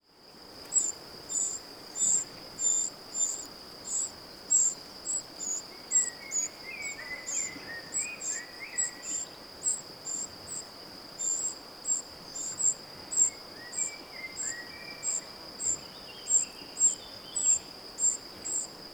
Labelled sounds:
Eurasian Wren (Troglodytes troglodytes)
- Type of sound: begging call
- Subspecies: troglodytes
- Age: juvenile
- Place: Termes, Lozère, Languedoc-Roussillon Midi-Pyrénées, France
- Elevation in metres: 1100
- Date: 2016-06-26 17:45